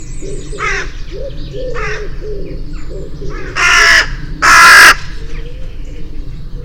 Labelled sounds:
Carrion Crow (Corvus corone)
- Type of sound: call
- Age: adult
- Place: Rosslare Harbour, Wexford, County Wexford, Ireland
- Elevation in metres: 20
- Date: 2022-06-20 07:30
- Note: Resuming bird observed